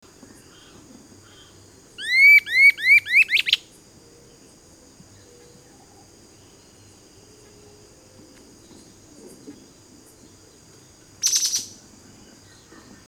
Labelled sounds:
Red-billed Scythebill (Campylorhamphus trochilirostris)
- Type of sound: call, song
- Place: Passo do Lontra, Pantanal de Miranda, MS, Brazil
- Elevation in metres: 90
- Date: 2014-08-21 17:00